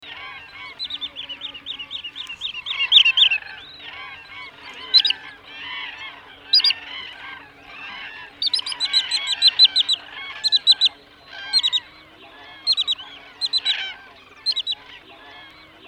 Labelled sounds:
Wood Sandpiper (Tringa glareola)
- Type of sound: call, song
- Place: Lake Chelekleka, Ethiopia
- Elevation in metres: 1900
- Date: 2015-01-11 07:15
- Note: a bit of song in a low flight, and calls from a bird at the edge of a large lake